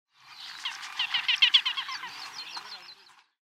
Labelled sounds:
Beesley's Lark (Chersomanes beesleyi)
- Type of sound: call
- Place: Engikaret Lark plains, Arusha, Tanzania
- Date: 2019-10-30 08:30
- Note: Nasal call when landing